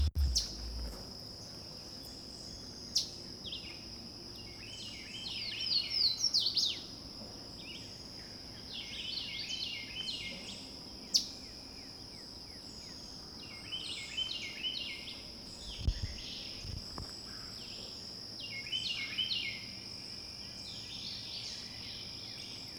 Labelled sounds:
Swainson's Warbler (Limnothlypis swainsonii)
- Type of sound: call, song
- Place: 5 (near Cotton Valley), Webster Parish, Louisiana. Leton quad, United States
- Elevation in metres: 50
- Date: 2013-07-03 08:52